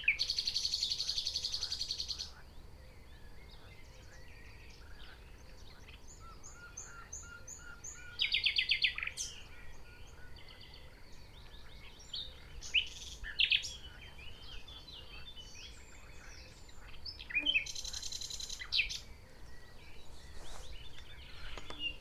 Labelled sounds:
Common Nightingale (Luscinia megarhynchos)
- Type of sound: song